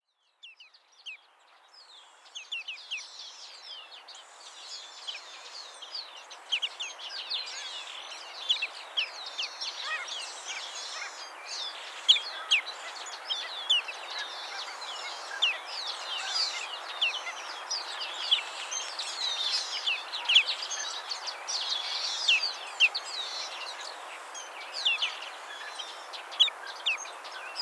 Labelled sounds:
Lesser Yellowlegs (Tringa flavipes)
- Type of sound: alarm call, call
- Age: adult
- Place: Humedal de Mantagua, Valparaiso, Región de Valparaíso, Chile
- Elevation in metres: 10
- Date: 2022-04-09 17:30
- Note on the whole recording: 220409_007 - Soundscape - Pitotoy chico - trile.mp3